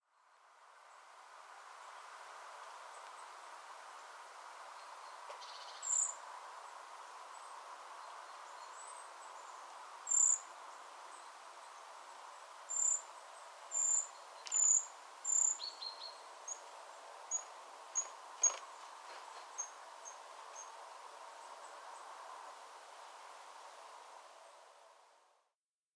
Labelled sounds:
Goldcrest (Regulus regulus)
- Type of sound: call
- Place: Hällögern; Västerbotten, Sweden
- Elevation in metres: 1
- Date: 2020-09-29 07:00